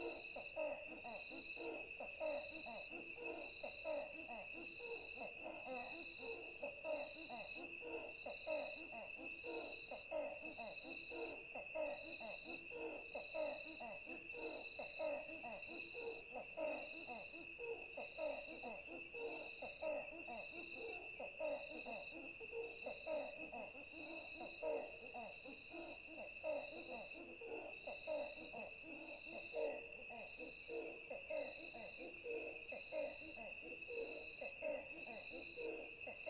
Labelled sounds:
Nkulengu Rail (Himantornis haematopus)
- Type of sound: song